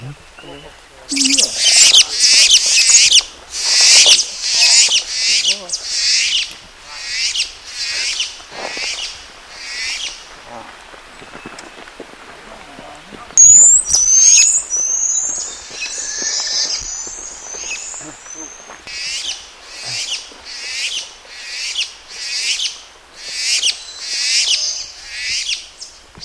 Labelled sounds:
Cerulean Cuckooshrike (Coracina temminckii)
- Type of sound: call, song
- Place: Lore Lindu National Park, Sulawesi, Indonesia
- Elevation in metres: 1900
- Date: 2014-09-08 10:30